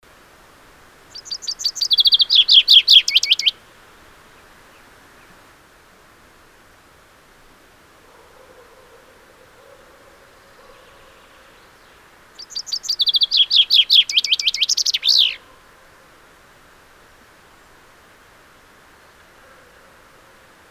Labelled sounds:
Common Chaffinch (Fringilla coelebs)
- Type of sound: song
- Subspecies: coelebs
- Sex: male
- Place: Karkonosze National Park (near Szklarska Poreba), jeleniogórski, Dolnoslaskie, Poland
- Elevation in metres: 1200
- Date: 2013-05-04 9:10